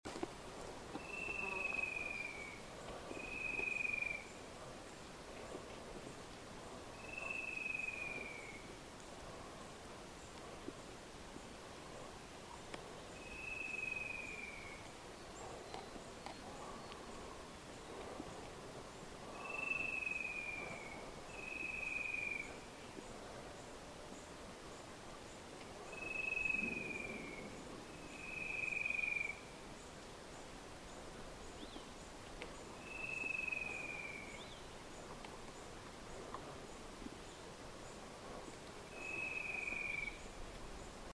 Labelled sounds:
Fan-tailed Cuckoo (Cacomantis flabelliformis)
- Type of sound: song
- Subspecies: excitus
- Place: 7 corners, near Tari Gap, Southern Highlands, Papua New Guinea
- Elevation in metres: 2700
- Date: 2013-07-14 09:30
- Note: I heard the montane resident NG subspecies excitus calling, and used tape of the nominate Australian birds which got a good response, eventually I had 3 individuals in the vicinity and was able to get both the trilled song and the plaintive anxiety calls. I believe Fan-tailed Cuckoo to comprise several species, with Fiji simus the most distinct with very distinct vocalisation, followed by New Caledonian pyrrhophanus, also vocally very different. This montane New Guinea one isa bit different but does respond to nominate birds, but being a montane resident I suspect it has been long isolated and some genetic work could be very informative